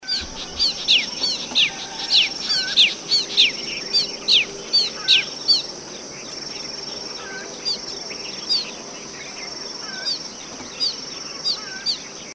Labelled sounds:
Striated Babbler (Argya earlei)
- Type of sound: call
- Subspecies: earlei
- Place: Kaziranga National Park, Assam, India
- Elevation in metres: 90
- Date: 2012-11-24 16:30
- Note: Two birds seen at the edge of the grass next to the jeep trail